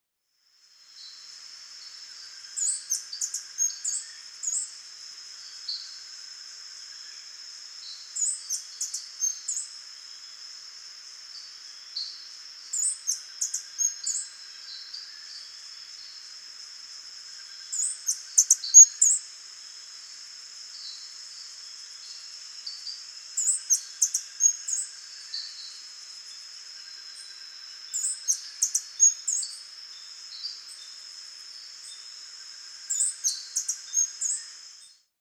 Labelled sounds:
Rufous-tailed Hummingbird (Amazilia tzacatl)
- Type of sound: song
- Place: Two tanks road, Chiriqui Grande, Panama
- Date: 2015-03-05 05:30